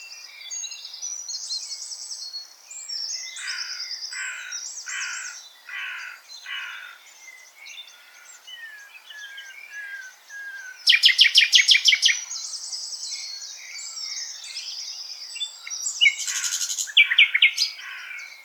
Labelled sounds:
Common Nightingale (Luscinia megarhynchos)
- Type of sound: song